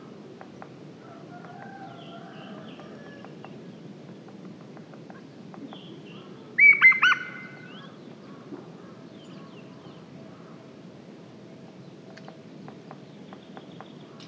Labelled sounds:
Scaly-bellied Woodpecker (Picus squamatus)
- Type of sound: song